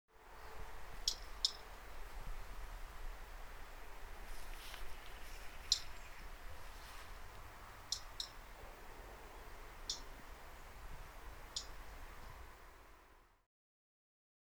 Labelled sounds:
Common Redstart (Phoenicurus phoenicurus)
- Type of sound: call
- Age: juvenile
- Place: Gmina Lipowiec Kościelny (near Mława), mławski, mazowieckie, Poland
- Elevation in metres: 140
- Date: 2019-07-07 20:00